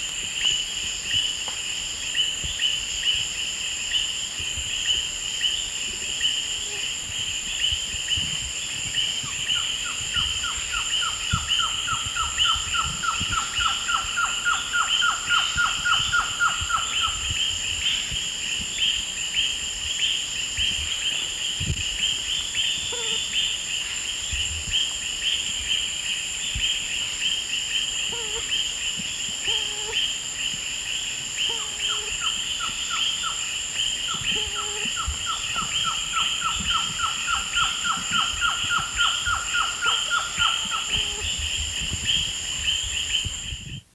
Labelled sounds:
Green-backed Trogon (Trogon viridis)
- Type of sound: song